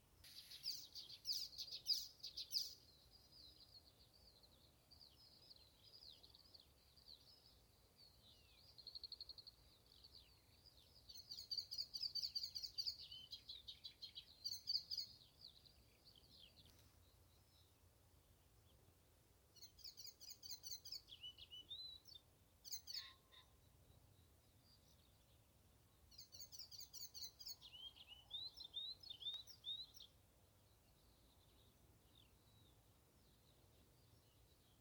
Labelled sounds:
Icterine Warbler (Hippolais icterina)
- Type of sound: song